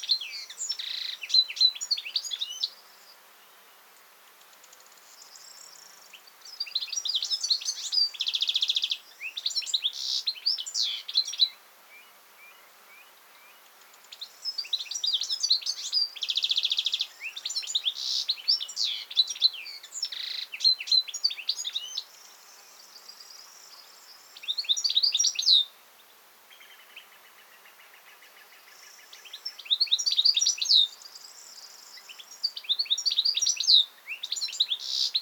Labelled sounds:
European Goldfinch (Carduelis carduelis)
- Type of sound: song